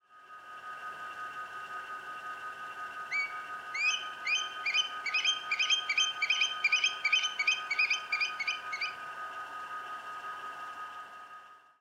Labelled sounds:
Eurasian Stone-curlew (Burhinus oedicnemus)
- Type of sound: nocturnal flight call
- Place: Les Angles, Gard, Occitanie, France
- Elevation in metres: 150
- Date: 2022-02-04 05:00